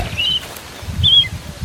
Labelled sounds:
American Golden Plover (Pluvialis dominica)
- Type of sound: call
- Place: Mostardas, Mostardas, Rio Grande do Sul, Brazil
- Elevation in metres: 10
- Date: 2021-11-08 9:32